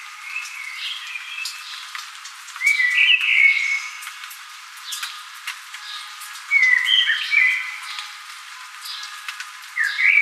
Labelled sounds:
Common Blackbird (Turdus merula)
- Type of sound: song